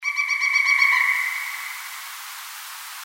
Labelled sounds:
Pileated Woodpecker (Dryocopus pileatus)
- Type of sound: call
- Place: Huckleberry Lookout Trail, GNP, Flathead County, Montana, United States
- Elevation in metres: 1200
- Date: 2017-10-19 14:01